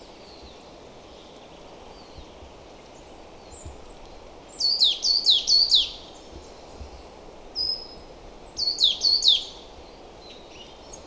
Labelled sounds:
Coal Tit (Periparus ater)
- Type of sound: song